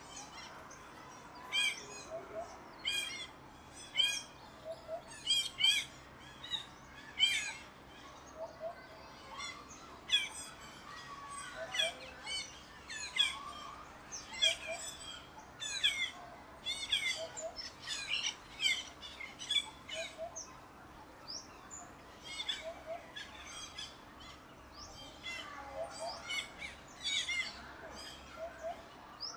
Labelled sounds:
Eurasian Hoopoe (Upupa epops)
- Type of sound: song